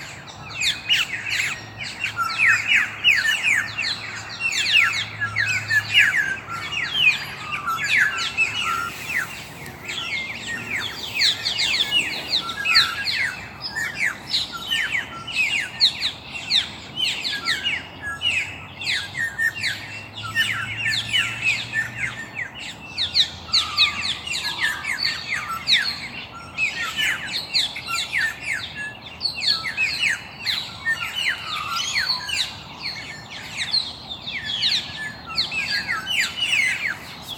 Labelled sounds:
Australasian Figbird (Sphecotheres vieilloti)
- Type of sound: song